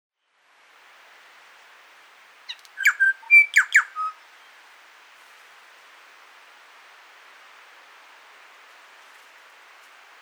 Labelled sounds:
New Zealand Bellbird (Anthornis melanura)
- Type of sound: song
- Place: Tawharanui Regional Park, Auckland, Auckland, New Zealand
- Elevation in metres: 20
- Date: 2016-11-24 15:00
- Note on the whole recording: Natural song from a male (neighbor to that in XC344383) perched about 5m up in Puhutikawa tree along path near flax and open field habitats. Others giving the same song type in background